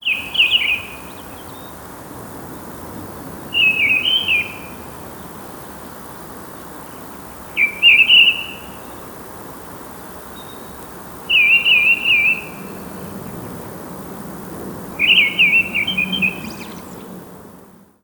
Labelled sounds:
Mistle Thrush (Turdus viscivorus)
- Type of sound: song
- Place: Auderghem, Brussels, Belgium
- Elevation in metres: 120
- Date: 2013-05-27 18:30
- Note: Motorola + Audacity (Amplification, Noise reduction)